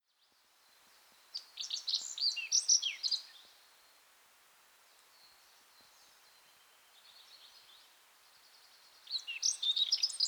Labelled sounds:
Black-faced Bunting (Emberiza spodocephala)
- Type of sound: song
- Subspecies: spodocephala
- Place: Khinganskiy Zapovednik, Russian Federation
- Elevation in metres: 170
- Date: 2017-05-13 08:30